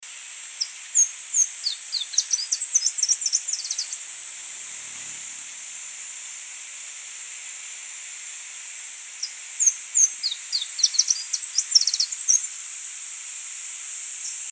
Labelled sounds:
Purple-banded Sunbird (Cinnyris bifasciatus)
- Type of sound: song
- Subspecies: microrhynchus
- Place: Malindi, Kilifi County, Kenya
- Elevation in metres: 10
- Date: 2018-12-06 11:17